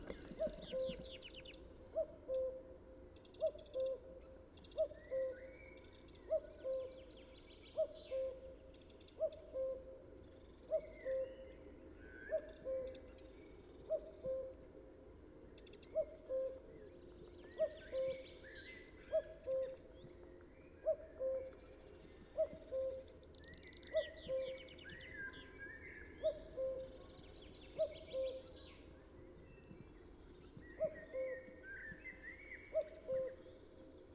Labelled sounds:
Common Cuckoo (Cuculus canorus)
- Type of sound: song
- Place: Saint-Lucien, Eure-et-Loir, Centre-Val de Loire, France
- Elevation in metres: 140
- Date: 2021-04-19 19:00